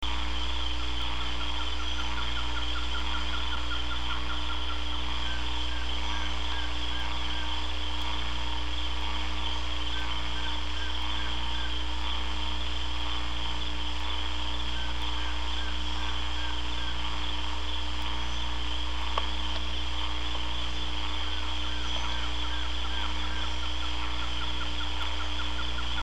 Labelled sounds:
Blue-crowned Trogon (Trogon curucui)
- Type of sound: song
- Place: Mata de Aldeia, Camaragibe, Pernambuco, Brazil
- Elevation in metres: 80
- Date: 2004-06-05 9:30